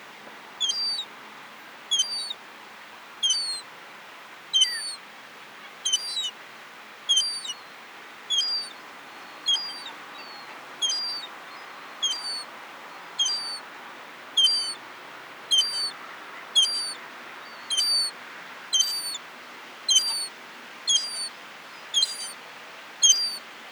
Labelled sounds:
Lesser Black-backed Gull (Larus fuscus)
- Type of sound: begging call
- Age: juvenile
- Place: Reykjavík, Capital Region, Iceland
- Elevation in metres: 40
- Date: 2018-08-17 07:30